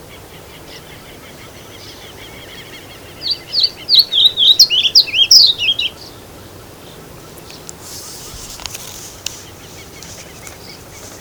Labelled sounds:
Southern Yellowthroat (Geothlypis velata)
- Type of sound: song